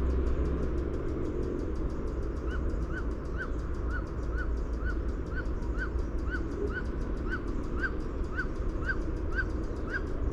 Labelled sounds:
Andean Guan (Penelope montagnii)
- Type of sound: alarm call